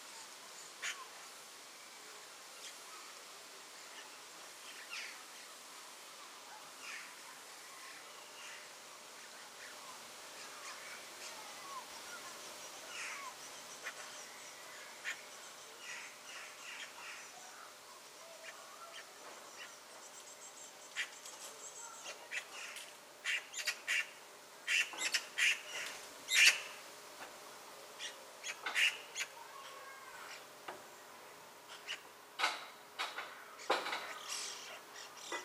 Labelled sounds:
Eurasian Magpie (Pica pica)